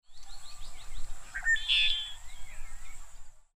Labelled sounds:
Red-winged Blackbird (Agelaius phoeniceus)
- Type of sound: song
- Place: San Miguel, El Salvador
- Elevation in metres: 70
- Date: 2016-07-09 10:00